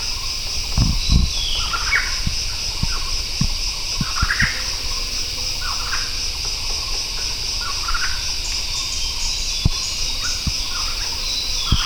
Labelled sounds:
Collared Babbler (Gampsorhynchus torquatus)
- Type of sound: call